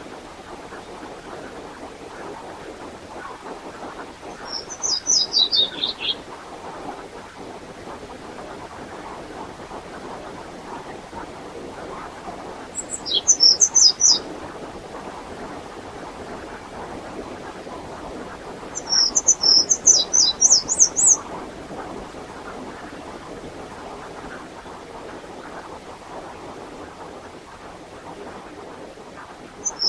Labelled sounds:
Semicollared Flycatcher (Ficedula semitorquata)